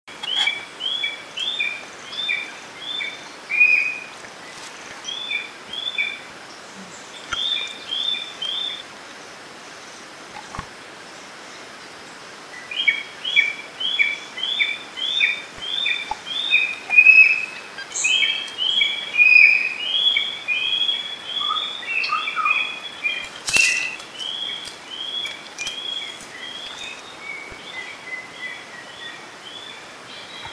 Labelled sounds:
Black Hawk-Eagle (Spizaetus tyrannus)
- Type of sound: flight call, song
- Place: Trilha dos Tucanos, Tapirai, São Paulo, Brazil
- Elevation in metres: 750
- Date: 2018-09-08 10:04